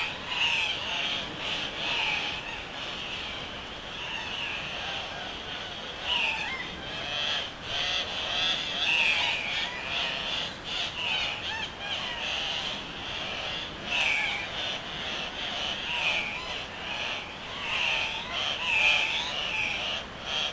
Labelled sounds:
Andean Cock-of-the-rock (Rupicola peruvianus)
- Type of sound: call